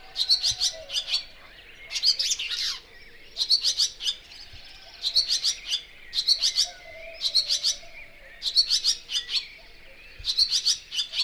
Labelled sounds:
Barn Swallow (Hirundo rustica)
- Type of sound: song